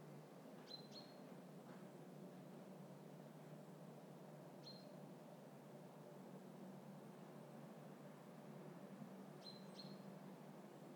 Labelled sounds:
Common Chaffinch (Fringilla coelebs)
- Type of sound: call